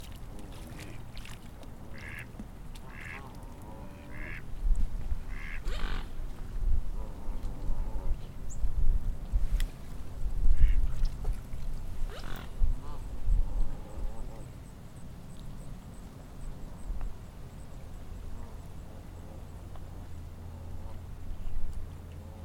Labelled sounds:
Mute Swan (Cygnus olor)
- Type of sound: call
- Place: Point Pleasant Beach, Ocean County, New Jersey, United States
- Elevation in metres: 0
- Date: 2021-11-04 10:00